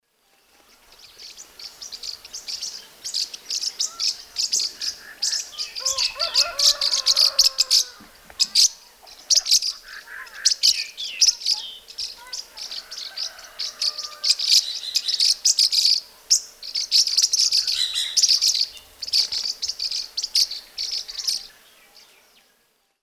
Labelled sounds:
Pacific Parrotlet (Forpus coelestis)
- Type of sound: flight call
- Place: Loja: SW of Zapotillo, Ecuador
- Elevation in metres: 150